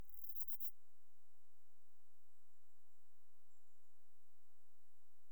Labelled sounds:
Rambur's Saddle Bush-cricket (Callicrania ramburii)
- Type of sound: calling song
- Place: (Pyrénées Atlantiques) Laruns, NW of Lac de Fabrèges, Artouste, 8-VIII-2020 loc3, France
- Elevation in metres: 1176
- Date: 2020-08-08 14:51